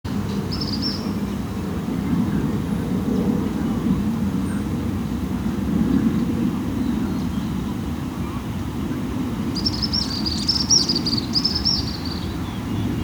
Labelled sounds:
Asian Palm Swift (Cypsiurus balasiensis)
- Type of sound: flight call
- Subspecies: infumatus
- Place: Tambon Bang Rak Noi, Amphoe Mueang Nonthaburi, Chang Wat Nonthaburi, Thailand
- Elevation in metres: 10
- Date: 2017-12-30 18:00
- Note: 0:00 1 bird 0:09 group call